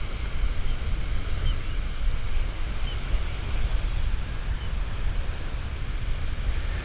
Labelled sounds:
Piping Plover (Charadrius melodus)
- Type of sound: call
- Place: Sandy Hook, Monmouth Co., NJ, United States
- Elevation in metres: 0
- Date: 2022-07-22 08:00